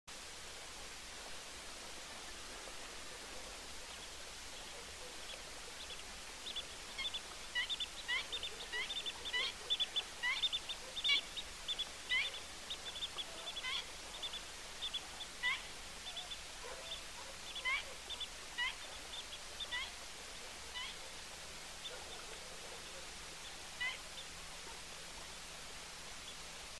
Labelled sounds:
Black-winged Stilt (Himantopus himantopus)
- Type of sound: call
- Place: salinas de bonanza, sanlúcar de barrameda, cádiz, andalucía, Spain
- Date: 2016-08-07